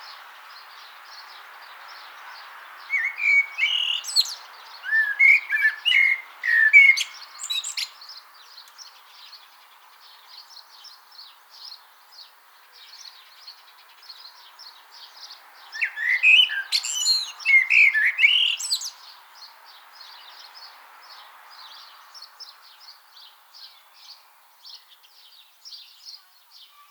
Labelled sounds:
Common Blackbird (Turdus merula)
- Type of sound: song